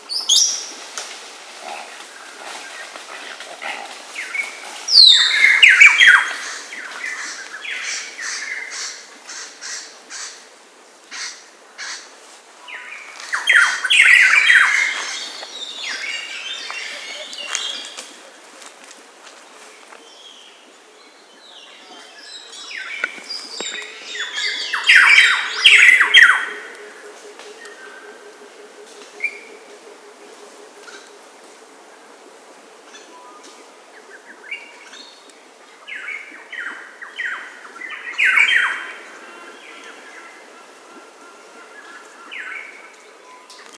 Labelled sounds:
Ethiopian Oriole (Oriolus monacha)
- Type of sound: song